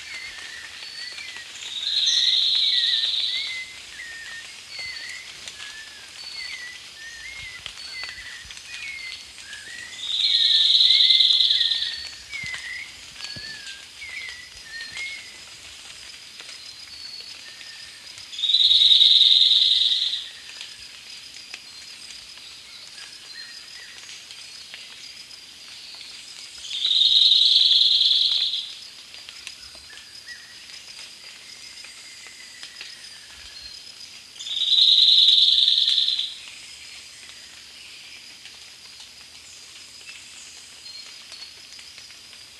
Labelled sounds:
Scalloped Antbird (Myrmoderus ruficauda)
- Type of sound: song